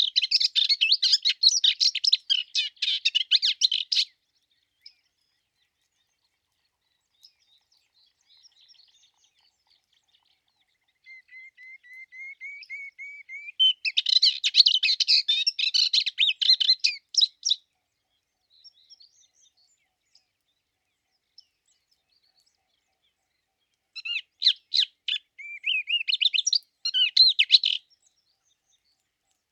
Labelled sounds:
Moustached Warbler (Acrocephalus melanopogon)
- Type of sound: song